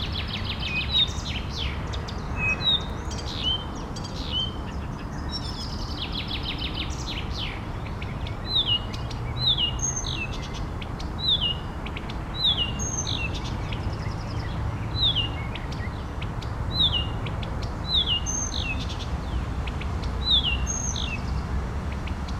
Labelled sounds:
Blyth's Reed Warbler (Acrocephalus dumetorum)
- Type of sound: song